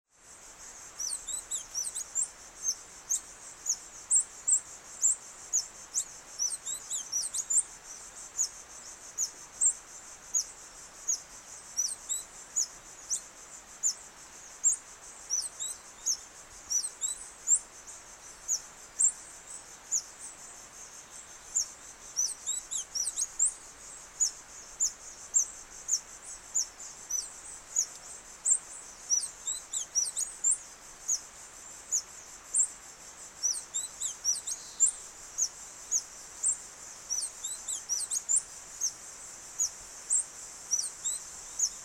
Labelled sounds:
Stripe-throated Hermit (Phaethornis striigularis)
- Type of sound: song
- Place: Trail to Pozo Azul, Sierra Nevada de Santa Marta, Magdalena, Colombia
- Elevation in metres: 750
- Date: 2015-07-03 12:33
- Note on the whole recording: Singing at a lek from a low perch in the understory. The bird wags its tail as it sings. Some filter applied to mitigate background river noise